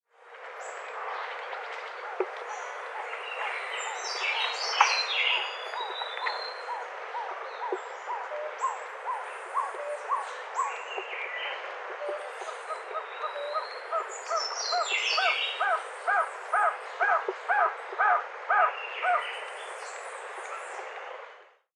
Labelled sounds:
Ecuadorian Trogon (Trogon mesurus)
- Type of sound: song
- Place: Machalilla NP, Manabí, Ecuador
- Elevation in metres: 0
- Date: 1993-12-30 08:00
- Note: ID certainty 100%. (Archiv. tape 24 side A track 30 seq. A)